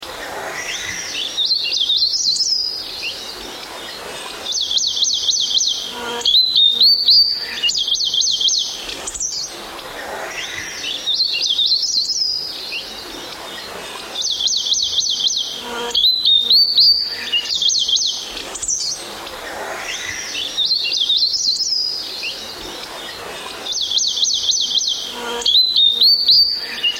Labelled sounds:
Sulawesi Leaf Warbler (Phylloscopus nesophilus)
- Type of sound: song
- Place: Sulawesi; Lore Lindu NP, near Dongi-dongi, Indonesia
- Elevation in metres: 1700
- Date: 1989-07-23 09:30